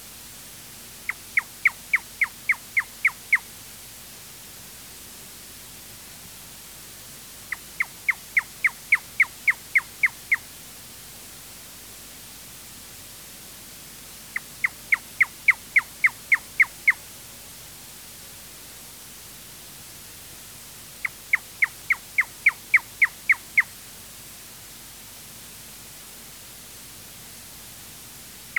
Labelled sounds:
Sandy Gallito (Teledromas fuscus)
- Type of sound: song